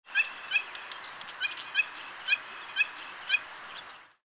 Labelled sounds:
Hamerkop (Scopus umbretta)
- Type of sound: flight call
- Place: Melka Ghebdu, Ethiopia
- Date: 2015-12-04 9:00